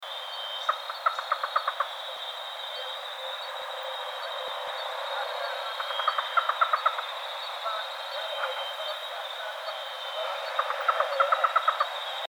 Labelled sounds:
Flores Scops Owl (Otus alfredi)
- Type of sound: song
- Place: South of Ruteng, Flores, Indonesia
- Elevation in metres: 1800
- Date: 2012-08-13 19:15
- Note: In good condition forest, calling from the understorey at dusk, c.1100m. I assume this is a song, but it is only one of a number of different types of vocalisation made by this species